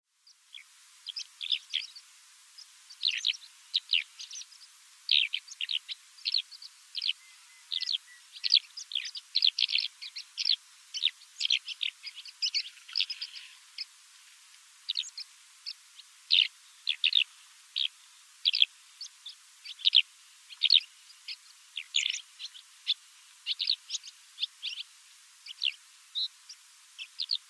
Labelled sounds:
Eurasian Skylark (Alauda arvensis)
- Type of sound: flight call
- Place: Coastal meadows near Põgari-Sassi, Estonia
- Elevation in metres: 0
- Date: 2017-09-08 09:54
- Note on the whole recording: Migration Recorded from webcam Põgari-Sassi, Ridala vald, Lääne Maakond, Estonia